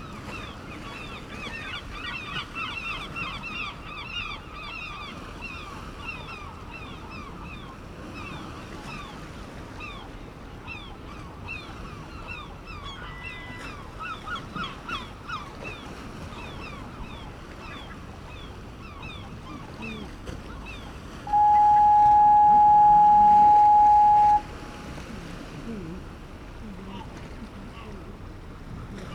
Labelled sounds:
European Herring Gull (Larus argentatus)